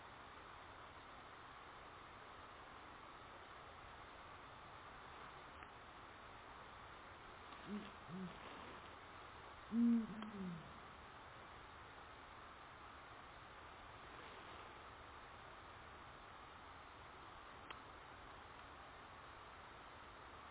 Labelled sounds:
Blakiston's Fish Owl (Bubo blakistoni)
- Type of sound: duet